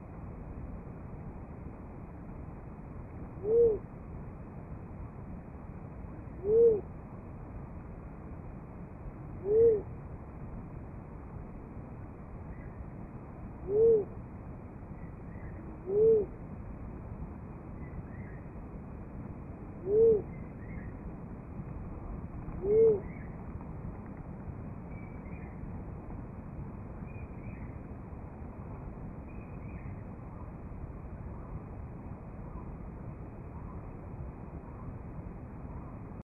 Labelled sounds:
Barred Cuckoo-Dove (Macropygia unchall)
- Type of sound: call